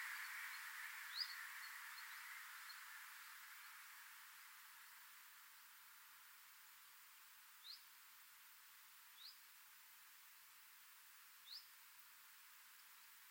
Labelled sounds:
Common Chiffchaff (Phylloscopus collybita)
- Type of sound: call
- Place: Bobingen / Schwettinger -in Bayern, Germany
- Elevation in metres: 516
- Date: 2019-09-22